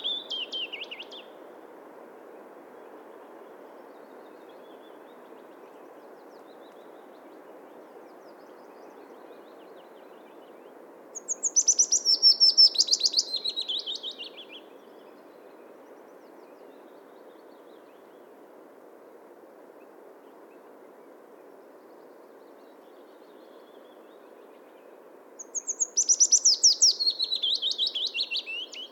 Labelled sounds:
Willow Warbler (Phylloscopus trochilus)
- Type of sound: song